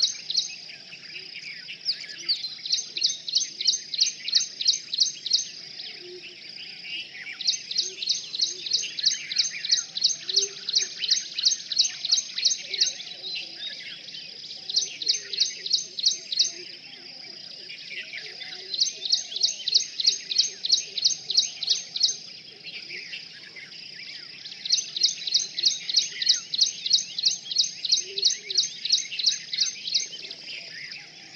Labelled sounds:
Ashy Prinia (Prinia socialis)
- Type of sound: song